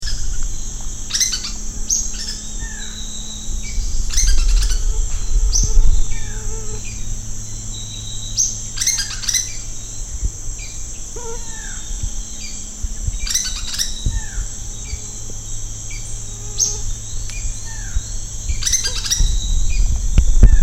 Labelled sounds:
White-bellied Tody-Tyrant (Hemitriccus griseipectus)
- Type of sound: call
- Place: Careiro, Amazonas, Brazil
- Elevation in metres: 20
- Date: 2010-06-06 08:30